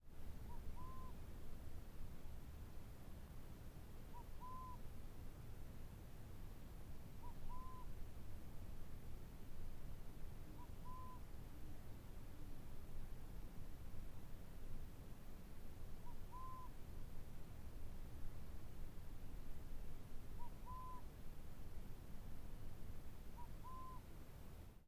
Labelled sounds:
Burrowing Owl (Athene cunicularia)
- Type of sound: song
- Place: Texas (near Fort Davis), Jeff Davis County, Texas, United States
- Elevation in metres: 2200
- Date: 2017-04-15 18:00
- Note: Recorded in the evening in the Davis Mountains in West Texas. April 2017. Please help me identify the bird! Thanks, Tom